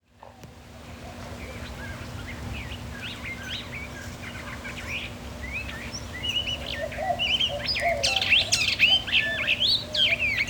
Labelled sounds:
Grey Thrasher (Toxostoma cinereum)
- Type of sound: song
- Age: adult
- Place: Todos Santos, La Paz, Baja California Sur, Mexico
- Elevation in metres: 20
- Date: 2023-02-25 8:34